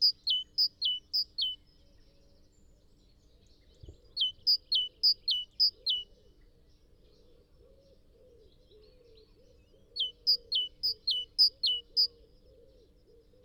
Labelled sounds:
Great Tit (Parus major)